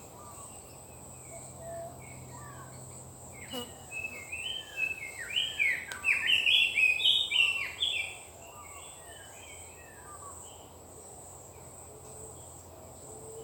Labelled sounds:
Grey Whistler (Pachycephala simplex)
- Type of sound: song